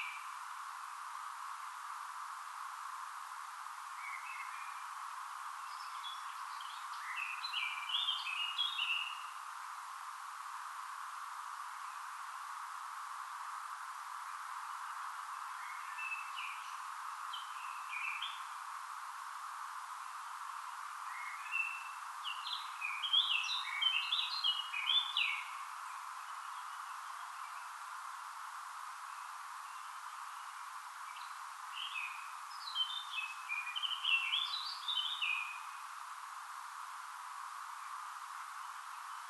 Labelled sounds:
Eurasian Blackcap (Sylvia atricapilla)
- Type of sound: song